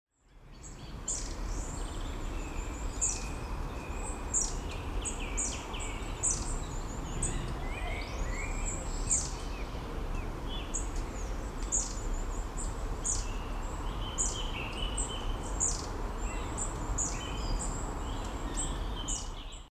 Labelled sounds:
Long-tailed Tit (Aegithalos caudatus)
- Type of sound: call
- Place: Ireland, Kingscourt, County Cavan
- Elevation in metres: 60
- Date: 2022-02-05 16:00
- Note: Long-tailed tits calling Recorded at Dún A Rí Forest Park. Passisve unattended recording using the Sony PCM A10 + Clippy EM272